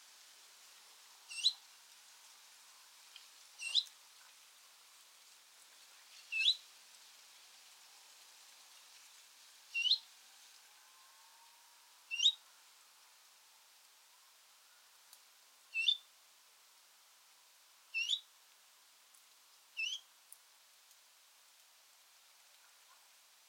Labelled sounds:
Willow Warbler (Phylloscopus trochilus)
- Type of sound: call